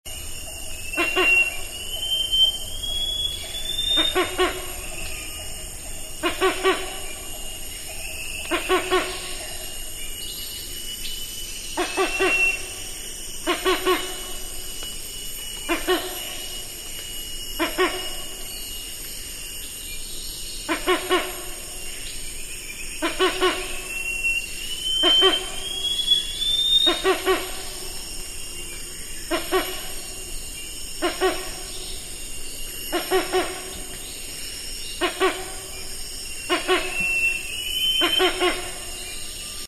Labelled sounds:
Wrinkled Hornbill (Rhabdotorrhinus corrugatus)
- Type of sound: call
- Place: Matan, West Kalimantan, Borneo, Indonesia
- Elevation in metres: 60
- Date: 1999-09-27
- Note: Agitated bird near nesting hole